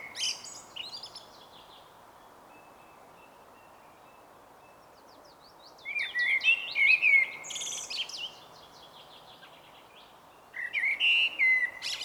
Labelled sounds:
Common Blackbird (Turdus merula)
- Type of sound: Song